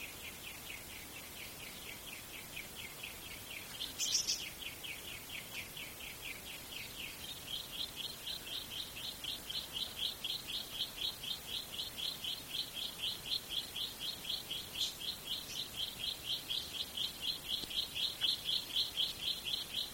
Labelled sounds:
Grey-breasted Spiderhunter (Arachnothera modesta)